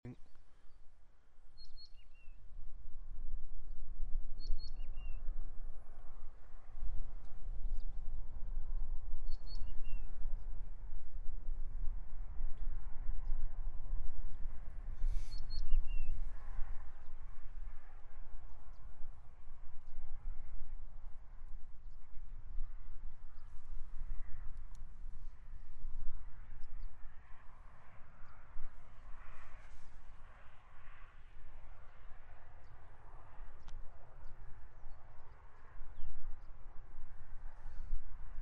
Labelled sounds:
White-browed Tit (Poecile superciliosus)
- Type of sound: song
- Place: Ganggongling Pass, Jiuzhaigou-Songpan highway, Sichuan, China
- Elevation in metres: 3600
- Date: 2016-05-25 09:30
- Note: Brief snatches of song from one of a pair feeding on a fairly shallow slope amid low vegetation in generally rather cold and overcast conditions